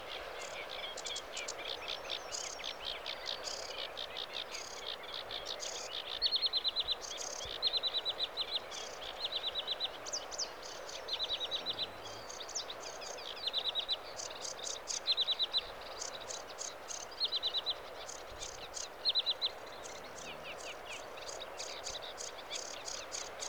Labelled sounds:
Sedge Warbler (Acrocephalus schoenobaenus)
- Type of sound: song
- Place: Gedser, Kroghage, Denmark
- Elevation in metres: 2
- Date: 2010-06-05 05:06
- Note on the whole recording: The common quail is heard at 1:10 - very weak